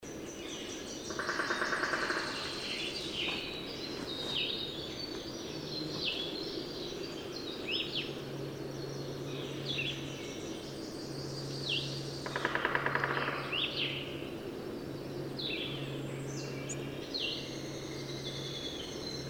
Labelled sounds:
American Three-toed Woodpecker (Picoides dorsalis)
- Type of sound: call, drumming
- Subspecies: fasciatus
- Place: Beatton Provincial Park, British Columbia, Canada
- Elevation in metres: 700
- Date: 2014-06-18 06:04
- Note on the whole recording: seen in the area, but not seen actually drumming; one call at 0:29.8 also is Three-toed